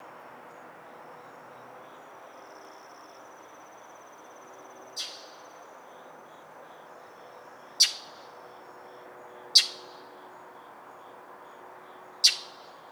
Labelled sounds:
Northern Mockingbird (Mimus polyglottos)
- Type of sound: dawn song
- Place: Ruston, Louisiana, United States
- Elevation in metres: 86
- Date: 2023-10-03 06:29
- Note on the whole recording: First bird song of the morning. Recorded in the dark. Bird was about 20 meters from the mic and sitting on highest point of a fig tree, about 2.5 meters high. A few "coughs to clear its throat" before singing. Recorded with Sennheiser ME 66 mic and Zoom F3 recorder. Clipped from 10 minute recording using OcenAudio on MacBook Pro, normalized to -3dB, and applied a Highpass Filter at 1,552 Hz with 20dB rolloff